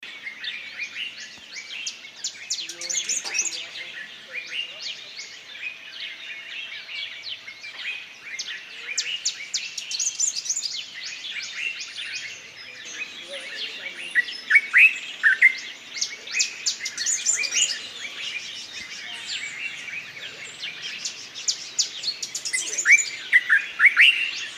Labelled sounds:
Red-chested Sunbird (Cinnyris erythrocercus)
- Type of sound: song
- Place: Entebbe, West Mengo District, Uganda
- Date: 2010-06-16 6:38
- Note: rattling song adult male; GPS-location not exact